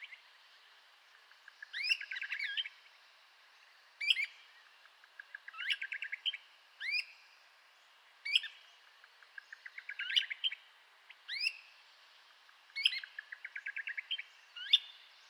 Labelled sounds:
Nutting's Flycatcher (Myiarchus nuttingi)
- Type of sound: dawn song